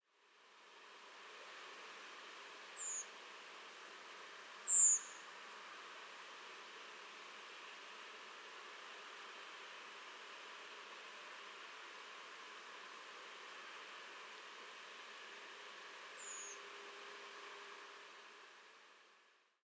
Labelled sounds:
Redwing (Turdus iliacus)
- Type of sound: nocturnal flight call
- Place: Bardanac (near Pessac), Gironde, Nouvelle-Aquitaine, France
- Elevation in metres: 30
- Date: 2021-12-14 01:00